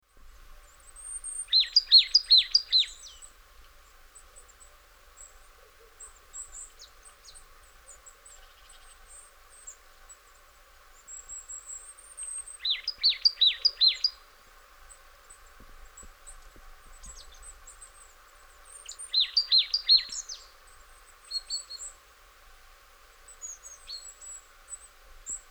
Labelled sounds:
Marsh Tit (Poecile palustris)
- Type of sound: song
- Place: Gmina Iłowo-Osada, Działdowo County, Warmian-Masurian Voivodeship, Poland
- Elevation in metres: 140
- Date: 2017-01-13 08:00
- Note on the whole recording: Same bird XC350286. Three variants of the song. Habitat: young oak woods